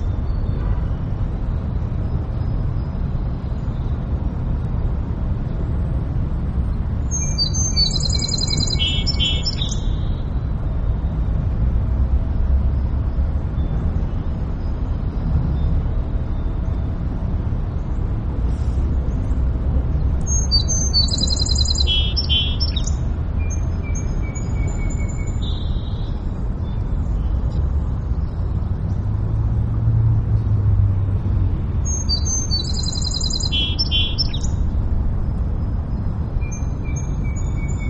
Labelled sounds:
Song Sparrow (Melospiza melodia)
- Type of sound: song